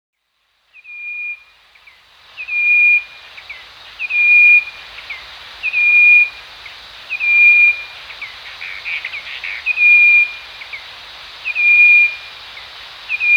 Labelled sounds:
Striped Wren-Babbler (Kenopia striata)
- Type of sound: song
- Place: Danum Valley, Sabah, Borneo, Malaysia
- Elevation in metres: 240
- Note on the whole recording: score for entire long song